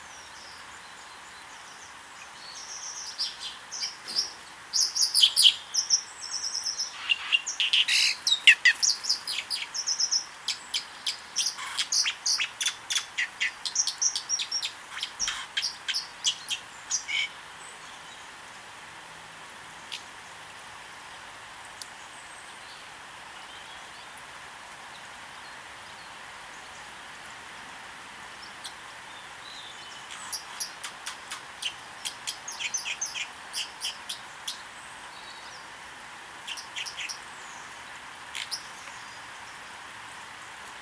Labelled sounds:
White-throated Dipper (Cinclus cinclus)
- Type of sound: song
- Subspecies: hibernicus
- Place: Ireland (near Cork), Cork, County Cork, Ireland
- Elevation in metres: 20
- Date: 2021-01-06 09:00